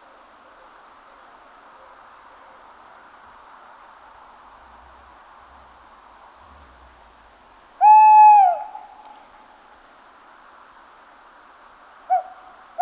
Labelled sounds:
Tawny Owl (Strix aluco)
- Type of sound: song